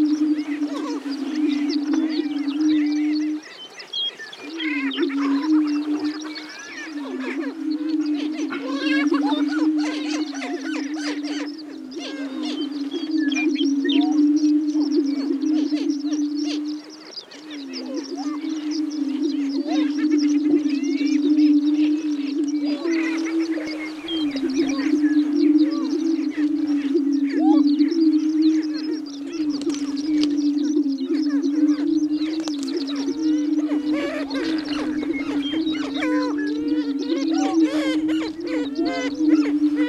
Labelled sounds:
Greater Prairie Chicken (Tympanuchus cupido)
- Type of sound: call